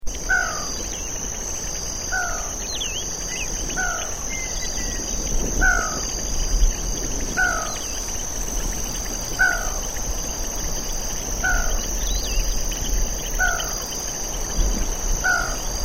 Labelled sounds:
Ash-throated Crake (Mustelirallus albicollis)
- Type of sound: call
- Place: Palmasola, Santa Cruz, Santa Cruz, Bolivia
- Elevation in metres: 400
- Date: 1994-03-02 7:30
- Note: Certainty: 95%